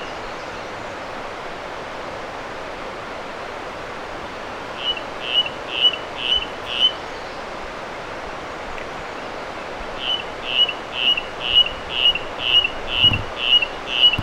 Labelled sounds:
Sichuan Bush Warbler (Locustella chengi)
- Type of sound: song